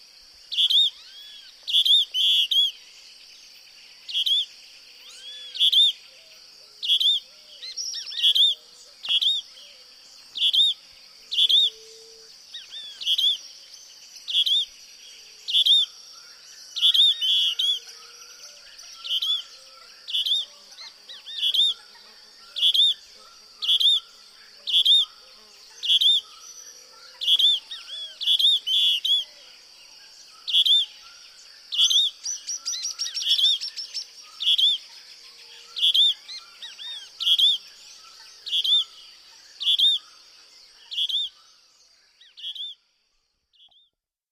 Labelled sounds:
Yellow-bellied Elaenia (Elaenia flavogaster)
- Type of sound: song